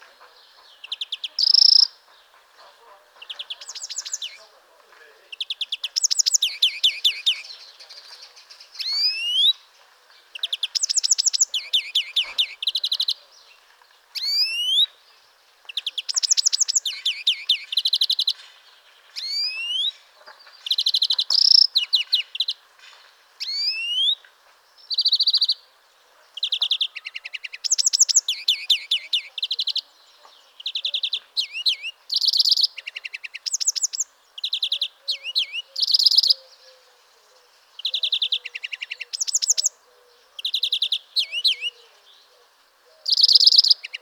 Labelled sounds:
European Greenfinch (Chloris chloris)
- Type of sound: song
- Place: Saint-Bauzille-de-Putois, Hérault, Languedoc-Roussillon Midi-Pyrénées, France
- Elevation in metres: 130
- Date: 2017-05-15 17:30
- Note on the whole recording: Tascam DR05 (48kHz-24bits) - Parabole Wildtronics. 34 - Saint-Bauzille-du-Putois, La Filature. Le 15 mai 2017